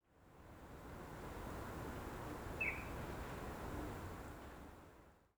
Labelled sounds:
Striated Heron (Butorides striata)
- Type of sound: nocturnal flight call
- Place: Tianlin Community, Shanghai, China
- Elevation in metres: 10
- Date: 2023-05-05 00:06